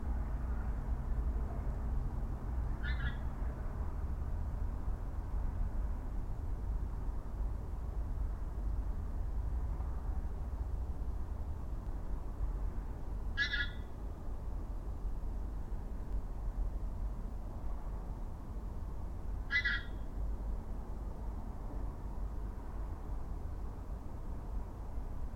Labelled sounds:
Tundra Bean Goose (Anser serrirostris)
- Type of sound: nocturnal flight call
- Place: Jarrow, County Durham, Great Britain, United Kingdom
- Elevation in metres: 30
- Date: 2021-01-26 00:05